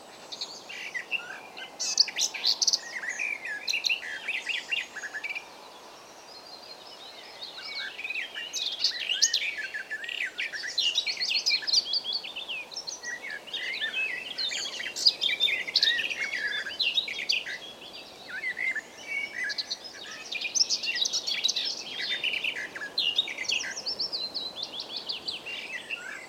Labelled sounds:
Garden Warbler (Sylvia borin)
- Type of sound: song